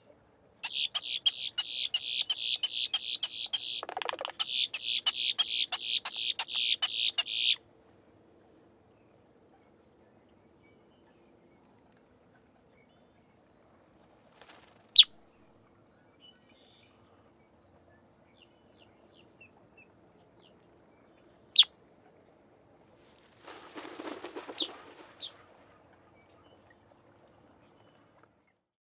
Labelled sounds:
Boat-tailed Grackle (Quiscalus major)